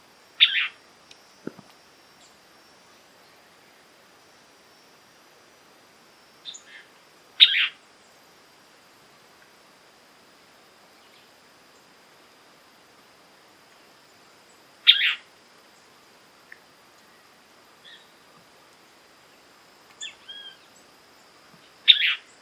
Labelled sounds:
Lesser Elaenia (Elaenia chiriquensis)
- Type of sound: song
- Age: adult
- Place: Santa Rita do Novo Destino, Goiás, Chácara Jayrson, Brazil
- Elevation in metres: 500
- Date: 2021-09-01 9:17